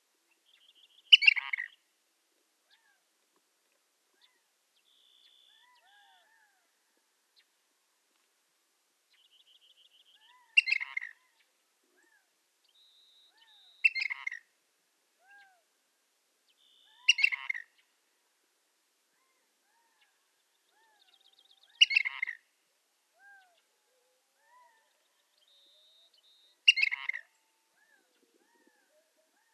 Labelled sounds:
Ash-throated Flycatcher (Myiarchus cinerascens)